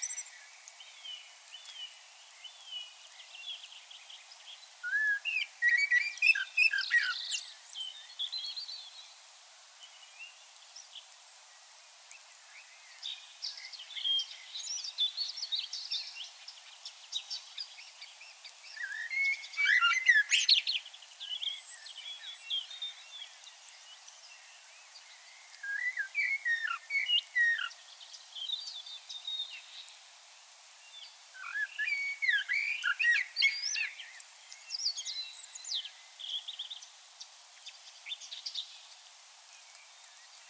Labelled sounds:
Common Blackbird (Turdus merula)